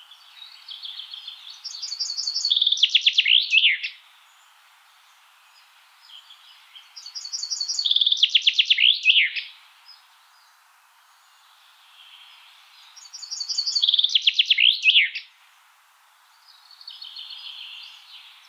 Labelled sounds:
Common Chaffinch (Fringilla coelebs)
- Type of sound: song